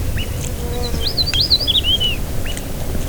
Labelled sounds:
Mangrove Warbler (Setophaga petechia)
- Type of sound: song
- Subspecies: rhizophorae
- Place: Paredones, Ahome, Sinaloa, Mexico
- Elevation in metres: 0
- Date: 2020-06-15 08:00